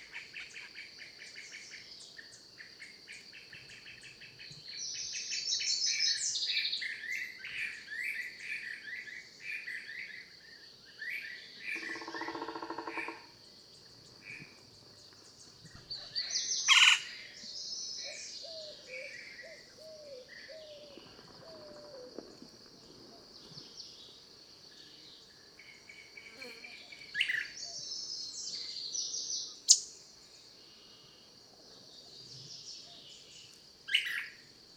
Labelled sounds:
Gila Woodpecker (Melanerpes uropygialis)